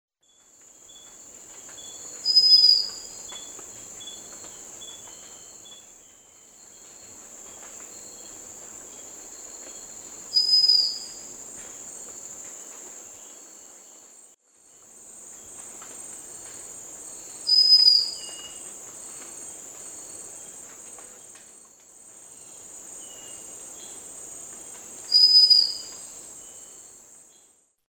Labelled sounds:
Berlepsch's Tinamou (Crypturellus berlepschi)
- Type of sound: song
- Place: Esmeraldas: Playa de Oro, village and vicinity, Río Santiago, Ecuador
- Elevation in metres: 60
- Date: 1999-07-26